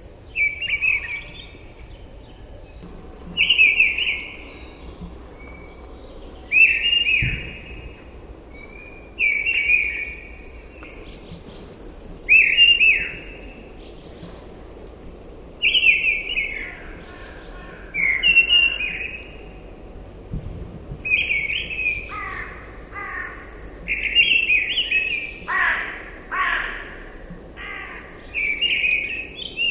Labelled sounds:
Mistle Thrush (Turdus viscivorus)
- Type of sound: song